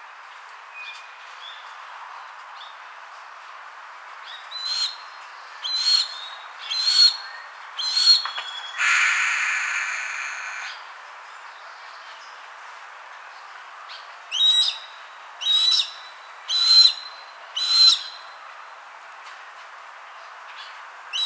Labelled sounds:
Harris's Hawk (Parabuteo unicinctus)
- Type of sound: call